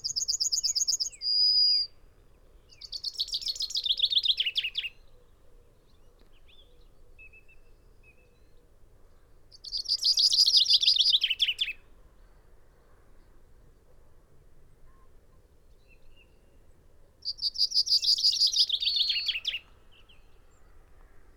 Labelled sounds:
Yellowhammer (Emberiza citrinella)
- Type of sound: song